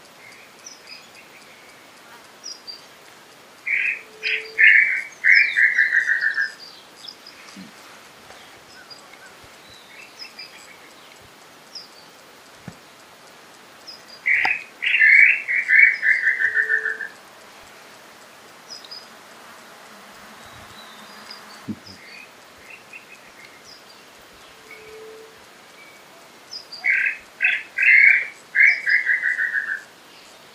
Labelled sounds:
Tataupa Tinamou (Crypturellus tataupa)
- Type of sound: song
- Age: adult
- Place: Euclides da Cunha, Bahia, Brazil
- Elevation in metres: 550
- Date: 2022-01-09 9:34